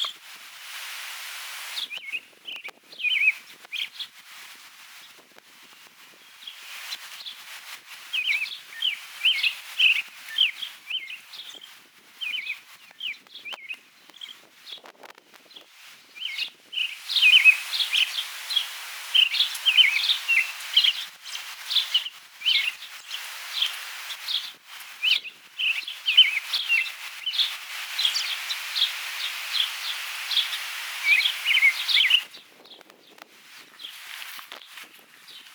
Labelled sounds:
American Robin (Turdus migratorius)
- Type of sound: song
- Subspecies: migratorius
- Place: Cape Cod (near Barnstable), Barnstable County, Massachusetts, United States
- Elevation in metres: 0
- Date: 2019-06-16 14:00
- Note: Single individual calling from garden area